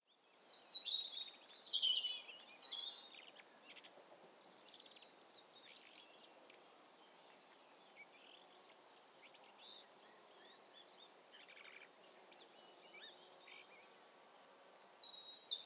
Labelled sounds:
European Robin (Erithacus rubecula)
- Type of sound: song
- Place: Gramat, Lot, Occitanie, France
- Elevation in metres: 300
- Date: 2021-04-14 14:50